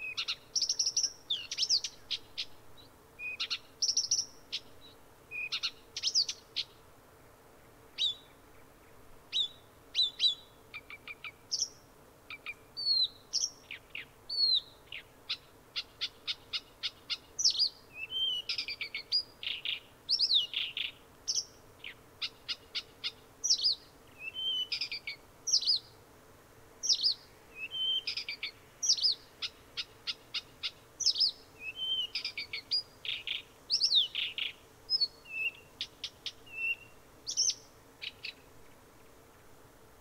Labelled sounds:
Blyth's Reed Warbler (Acrocephalus dumetorum)